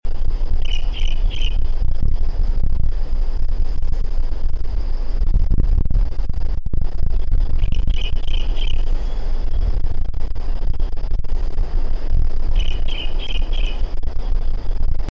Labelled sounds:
Mangrove Finch (Camarhynchus heliobates)
- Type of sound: song
- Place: Playa Negra, Isabela, Galapagos, Ecuador
- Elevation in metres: 5
- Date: 2008-02-14 8:15